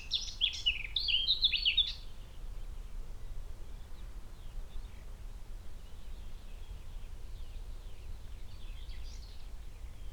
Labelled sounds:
Eurasian Blackcap (Sylvia atricapilla)
- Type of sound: song